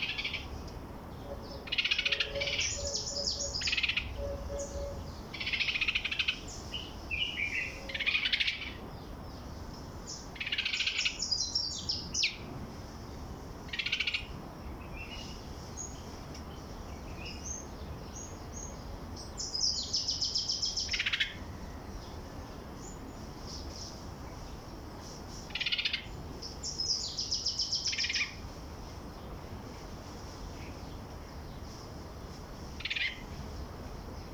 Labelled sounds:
Northern Grey-headed Sparrow (Passer griseus)
- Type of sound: call, song
- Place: Gwarinpa Estate, Abuja, Federal Capital Territory, Nigeria
- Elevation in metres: 460
- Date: 2020-12-19 08:00